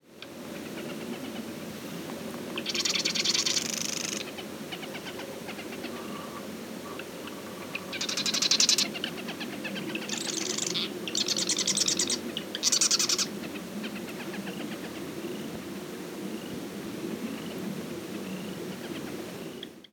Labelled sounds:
Northern Harrier (Circus hudsonius)
- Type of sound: call
- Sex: male
- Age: adult
- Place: Lower Latham, Weld County, Colorado, United States
- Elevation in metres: 1400
- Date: 2020-04-22 14:44
- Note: Softer calls in background is the male Northern Harrier. He was performing an apparent territorial display while calling